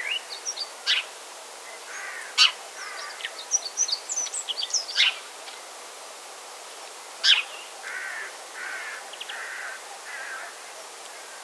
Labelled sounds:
Dunnock (Prunella modularis)
- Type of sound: song